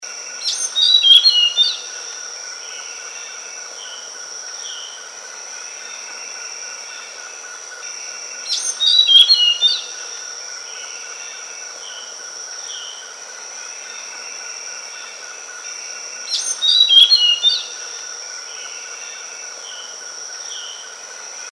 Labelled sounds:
Black-headed Nightingale-Thrush (Catharus mexicanus)
- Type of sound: song
- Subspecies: carrikeri
- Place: Costa Rica Rancho Naturalista, Costa Rica
- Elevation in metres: 800
- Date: 2005-03-14 09:00